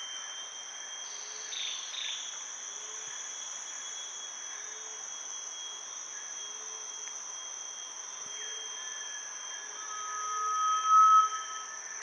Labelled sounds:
Garnet Pitta (Erythropitta granatina)
- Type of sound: song